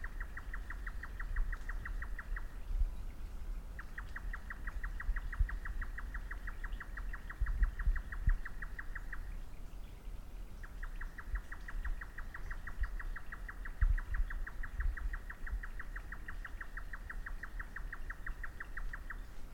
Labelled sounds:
Grey Nightjar (Caprimulgus jotaka)
- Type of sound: song